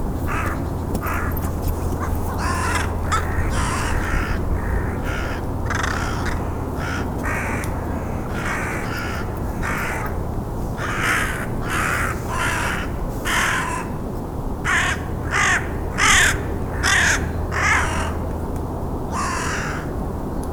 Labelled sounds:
Hooded Crow (Corvus cornix)